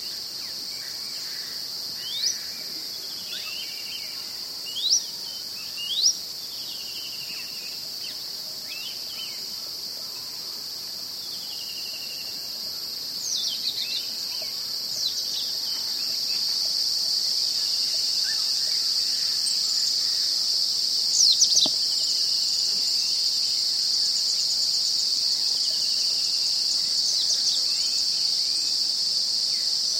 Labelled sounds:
Indian Robin (Copsychus fulicatus)
- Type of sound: song
- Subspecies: intermedius
- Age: adult
- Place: Pench NP, Seoni, Madhya Pradesh, India
- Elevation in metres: 460
- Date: 2011-05-27 06:30